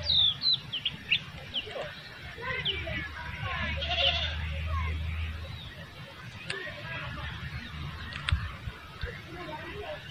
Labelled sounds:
Pale White-eye (Zosterops flavilateralis)